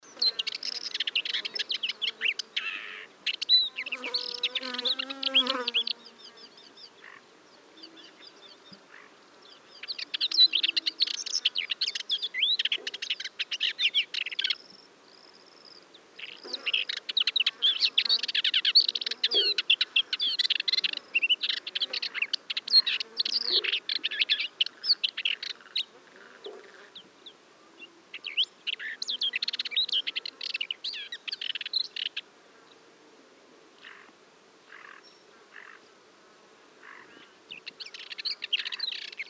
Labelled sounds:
Menetries's Warbler (Curruca mystacea)
- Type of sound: song
- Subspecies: turcmenica
- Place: Kocsu, Kazakhstan
- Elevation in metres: 228
- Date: 2011-04-07 11:33